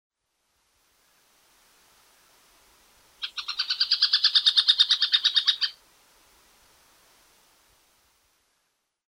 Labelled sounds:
Little Woodpecker (Veniliornis passerinus)
- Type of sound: Call
- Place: Este de la provincia de Formosa, Argentina